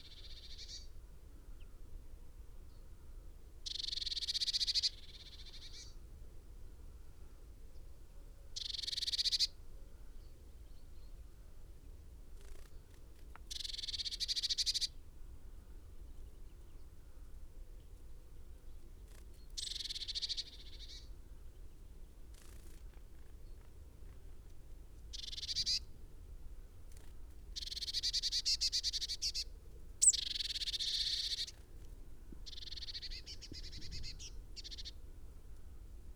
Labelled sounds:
Eurasian Blue Tit (Cyanistes caeruleus)
- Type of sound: call